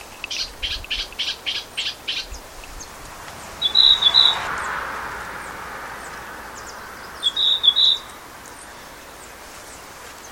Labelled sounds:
Firethroat (Calliope pectardens)
- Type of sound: call, song
- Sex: male
- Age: adult
- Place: Balang Shan Road, Wolong, Sichuan, China
- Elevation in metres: 3600
- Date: 2016-06-05 10:00